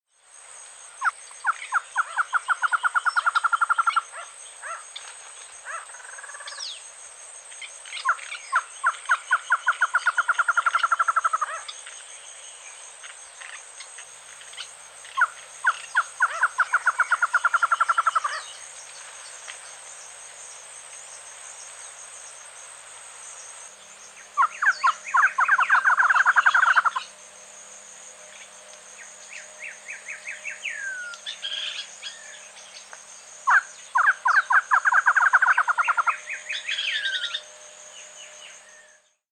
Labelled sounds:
Castelnau's Antshrike (Thamnophilus cryptoleucus)
- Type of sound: call, song
- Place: La Selva lodge, Napo, Ecuador
- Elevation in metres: 200
- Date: 1992-12-25
- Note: ID certainty 100%. (Archiv. tape 35 side A track 30 seq. A)